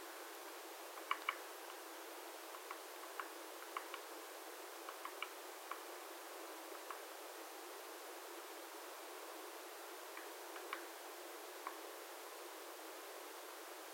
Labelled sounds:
Great Spotted Woodpecker (Dendrocopos major)
- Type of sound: drumming